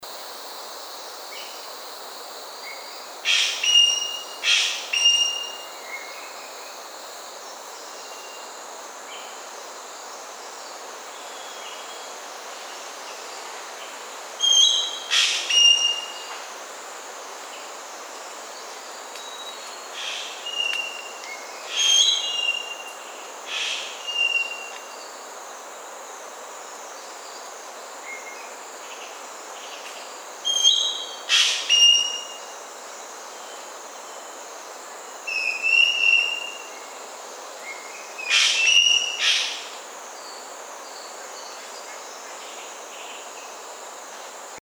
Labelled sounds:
Indochinese Green Magpie (Cissa hypoleuca)
- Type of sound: song
- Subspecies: hypoleuca
- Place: east of Ho Tuyen Lam Lake, Dalat Plateau, Lam Ha District, Lâm Đồng, Vietnam
- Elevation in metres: 1500
- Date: 2014-03-10 09:56